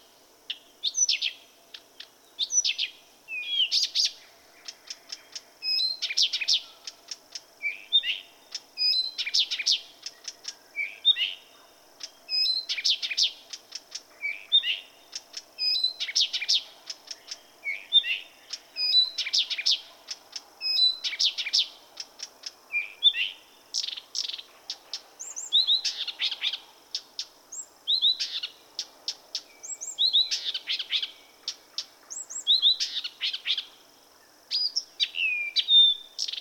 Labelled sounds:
Blyth's Reed Warbler (Acrocephalus dumetorum)